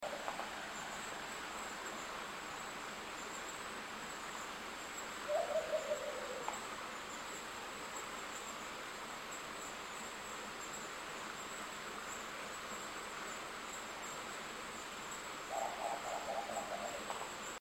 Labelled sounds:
Marbled Frogmouth (Podargus ocellatus)
- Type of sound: call
- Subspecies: plumiferus
- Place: O'Reilly's Rainforest Retreat, Lamington National Park, Queensland, Australia
- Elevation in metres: 900
- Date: 2016-12-23 22:30
- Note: A bird clacking its beak and calling at night from high up in trees. Another bird was nearby